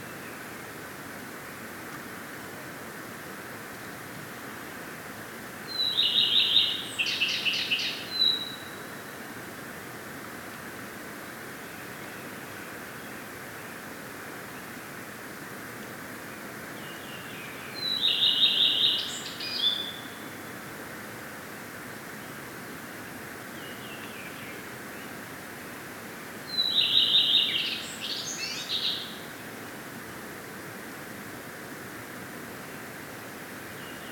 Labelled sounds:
Common Redstart (Phoenicurus phoenicurus)
- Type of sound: song